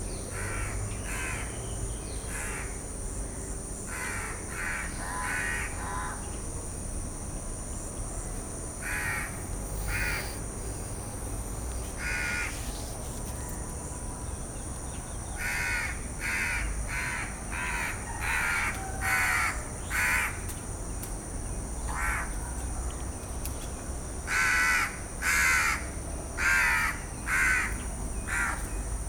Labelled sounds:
House Crow (Corvus splendens)